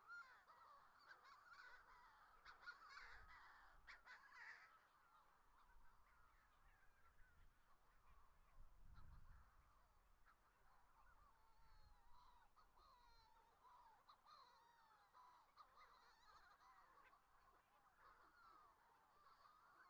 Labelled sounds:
Manx Shearwater (Puffinus puffinus)